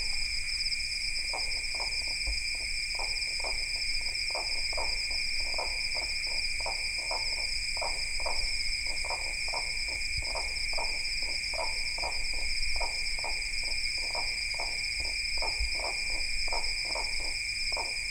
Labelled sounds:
Rote Boobook (Ninox rotiensis)
- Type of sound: song